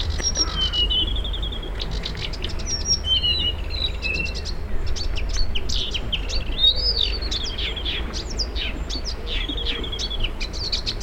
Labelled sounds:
Blyth's Reed Warbler (Acrocephalus dumetorum)
- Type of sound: song